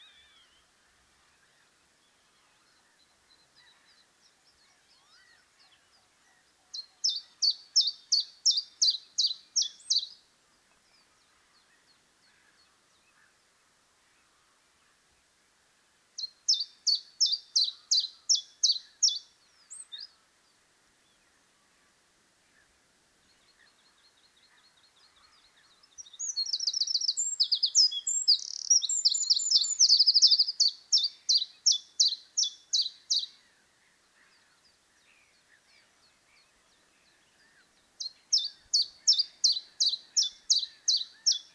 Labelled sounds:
Common Chiffchaff (Phylloscopus collybita)
- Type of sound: song